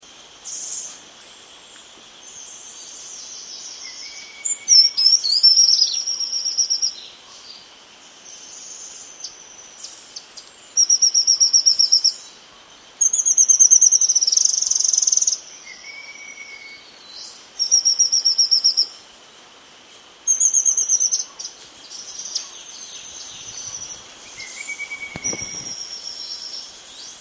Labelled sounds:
Yellow-throated Fulvetta (Schoeniparus cinereus)
- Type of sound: call, song
- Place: Below Bompu Camp Eagles Nest at 1600 m, India
- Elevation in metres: 1600
- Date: 2013-04-05 11:30